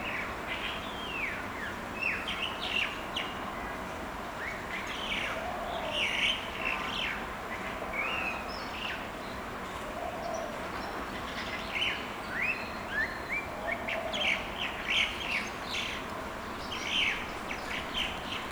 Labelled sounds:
Crested Myna (Acridotheres cristatellus)